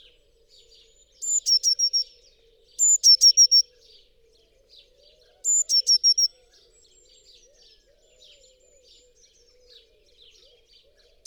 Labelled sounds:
Eurasian Blue Tit (Cyanistes caeruleus)
- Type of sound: call